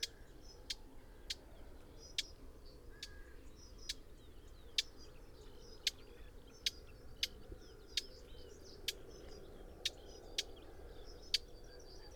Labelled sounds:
Lesser Whitethroat (Curruca curruca)
- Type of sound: call